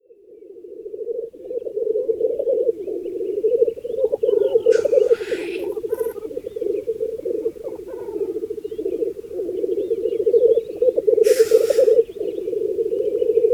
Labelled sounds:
Black Grouse (Lyrurus tetrix)
- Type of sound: song
- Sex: male
- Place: Tromsdalen, Verdal, Nord-Trøndelag, Norway
- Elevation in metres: 260
- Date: 2016-04-29 04:30
- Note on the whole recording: 16 lekking males